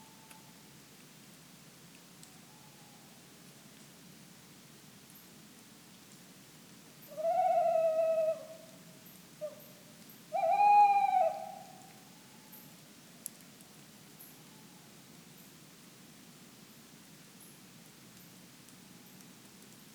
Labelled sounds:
Tawny Owl (Strix aluco)
- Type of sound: song